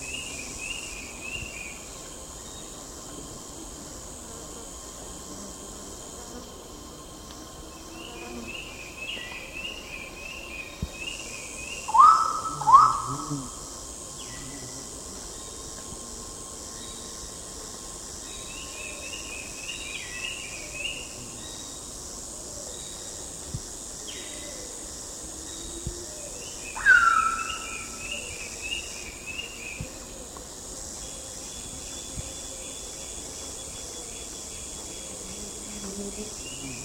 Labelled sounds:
Pale-billed Sicklebill (Drepanornis bruijnii)
- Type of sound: song